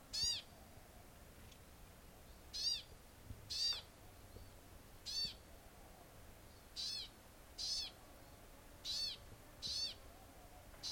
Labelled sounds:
Nile Valley Sunbird (Hedydipna metallica)